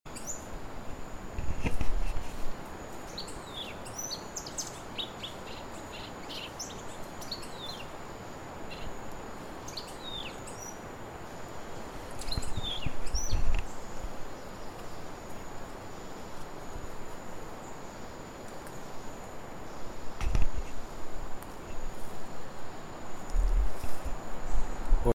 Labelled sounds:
Olive-backed Euphonia (Euphonia gouldi)
- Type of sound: call
- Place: The Lodge at Pico Bonito, El Pino, Atlantida, Honduras
- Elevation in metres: 120
- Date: 2014-10-15 11:00